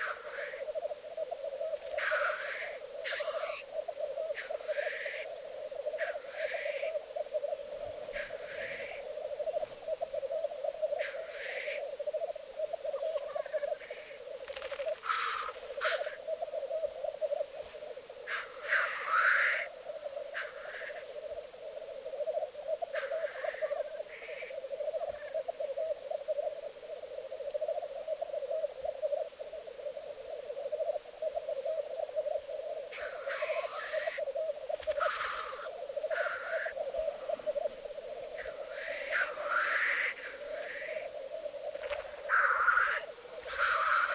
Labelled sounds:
Black Grouse (Lyrurus tetrix)
- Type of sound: lekking